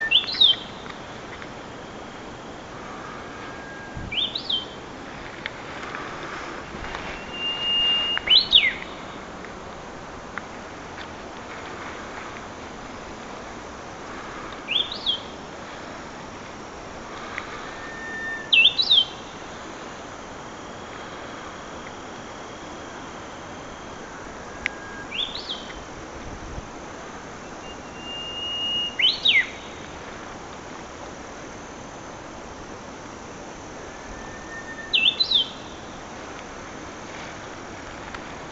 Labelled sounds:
Brown-flanked Bush Warbler (Horornis fortipes)
- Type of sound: song
- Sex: male
- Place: Sapa, Vietnam
- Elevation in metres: 1700
- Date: 2009-04-06